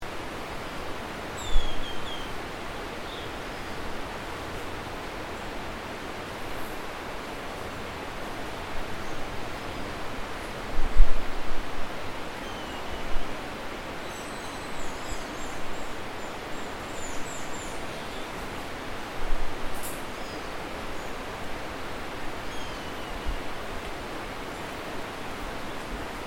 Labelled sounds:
Cinnamon Becard (Pachyramphus cinnamomeus)
- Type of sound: call, song
- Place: Liborina, Antioquia, Colombia
- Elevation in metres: 440
- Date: 2017-06-19 16:30